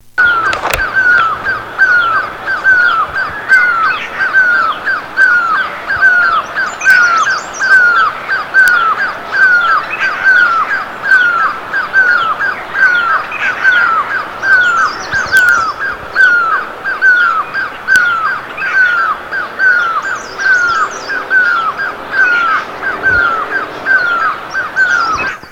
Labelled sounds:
Great Barbet (Psilopogon virens)
- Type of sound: duet, song
- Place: Pokhara, Fishtail Lodge area, Nepal
- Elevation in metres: 850
- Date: 1999-03-13